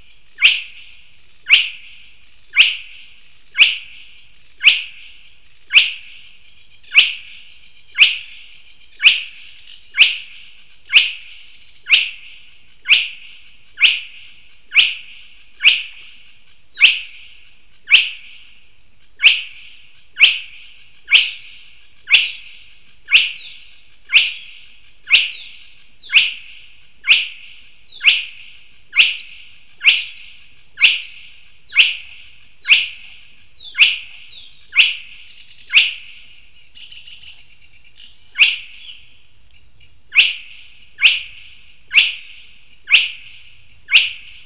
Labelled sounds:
Spotted Crake (Porzana porzana)
- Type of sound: song